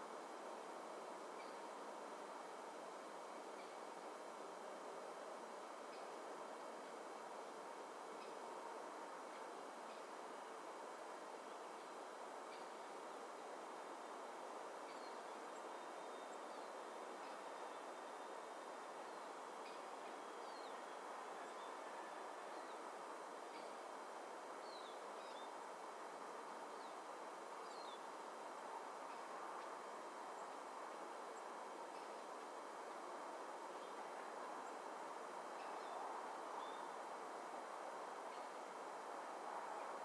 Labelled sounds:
Eurasian Jay (Garrulus glandarius)
- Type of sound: call